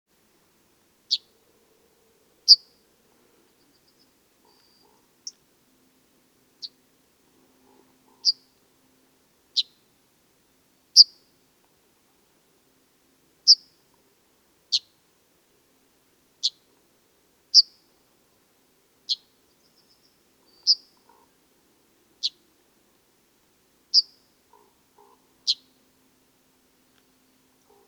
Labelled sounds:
Yellowhammer (Emberiza citrinella)
- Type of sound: call
- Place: Nyskogen, Götarshemmet, Tibro Vg, Sweden
- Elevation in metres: 180
- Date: 2012-03-03 09:14